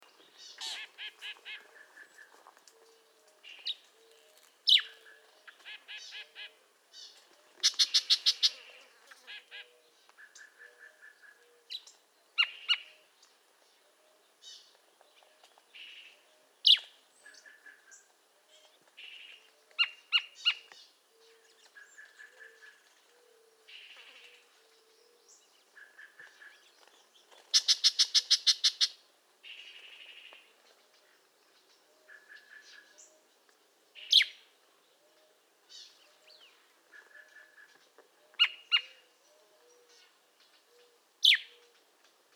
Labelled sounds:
Yellow-breasted Chat (Icteria virens)
- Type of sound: song
- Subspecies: auricollis
- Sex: male
- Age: adult
- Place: San Bernardino National Wildlife Refuge, Cochise County, Arizona, United States
- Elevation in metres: 1100
- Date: 2022-08-05 10:51
- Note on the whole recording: thought to be no 3 of three neighbors recorded, but some question about whether nos 1 and 3 switched places; there are four birds in a fairly limited area of mesquite-hackberry bosque